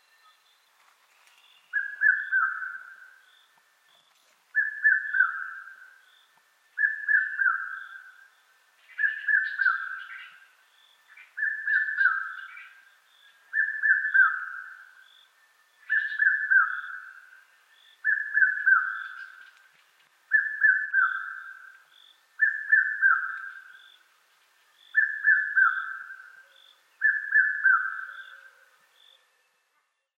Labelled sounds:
Red-chested Cuckoo (Cuculus solitarius)
- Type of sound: song